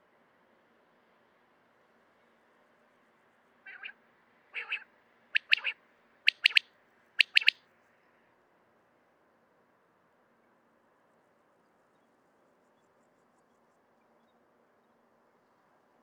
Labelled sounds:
Common Quail (Coturnix coturnix)
- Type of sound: song